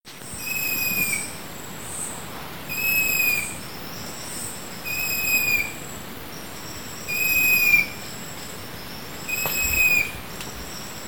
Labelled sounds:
Rufous-crowned Antpitta (Pittasoma rufopileatum)
- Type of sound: song
- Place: Filo Cerro Murrucucú, Vda La Oscurana. Tierralta, Cordoba., Colombia
- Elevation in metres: 650
- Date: 2021-02-21 14:57